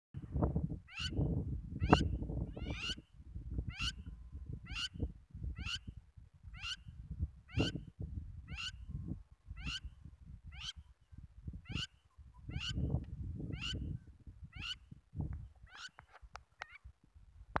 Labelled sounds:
Crowned Lapwing (Vanellus coronatus)
- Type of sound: alarm call
- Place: kwakilusu, oloitoktok, Kenya
- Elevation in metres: 1400
- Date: 2018-07-02 16:31